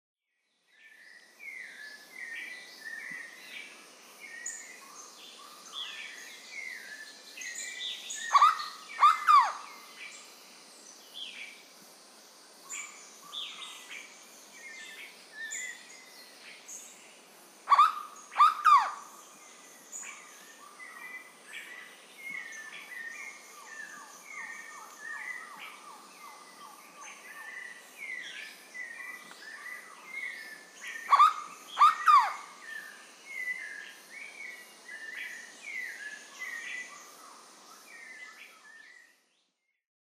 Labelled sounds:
Hooded Berryeater (Carpornis cucullata)
- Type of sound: song
- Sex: male
- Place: Intervales State Park. Mirante, Brazil
- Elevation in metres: 900
- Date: 2013-12-28 10:30